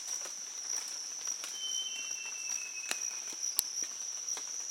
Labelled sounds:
Great Jacamar (Jacamerops aureus)
- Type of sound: call
- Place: Porto Alegre Primary Forest, Brazil
- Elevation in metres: 120
- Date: 2018-07-20 06:11